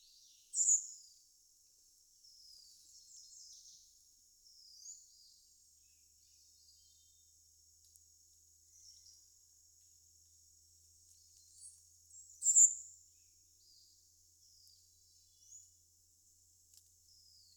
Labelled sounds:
Golden-browed Warbler (Basileuterus belli)
- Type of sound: call
- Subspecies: bateli
- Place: Concordia Municipality, Sinaloa, Mexico
- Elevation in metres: 2000
- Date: 2020-07-10 09:30